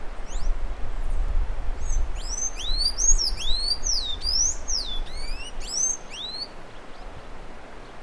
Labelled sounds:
Sayaca Tanager (Thraupis sayaca)
- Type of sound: song
- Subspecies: sayaca
- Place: Rio Bonito de Baixo - Nova Friburgo - RJ, Brazil
- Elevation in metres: 850
- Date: 2018-08-11 11:00